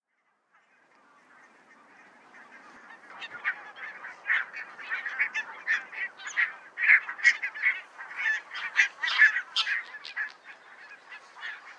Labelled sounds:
Barnacle Goose (Branta leucopsis)
- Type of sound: alarm call, call
- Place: Strijen, Strijen, Zuid-Holland, Netherlands
- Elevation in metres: 0
- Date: 2018-01-07 08:31